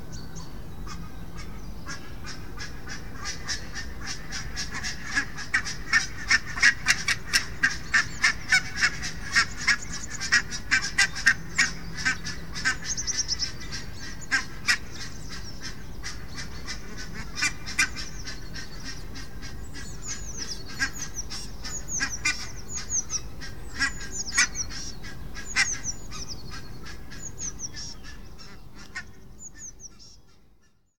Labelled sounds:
Barnacle Goose (Branta leucopsis)
- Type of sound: call